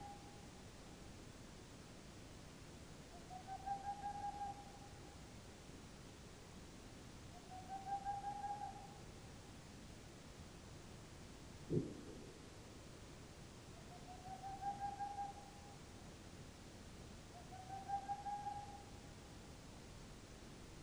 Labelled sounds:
Boreal Owl (Aegolius funereus)
- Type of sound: song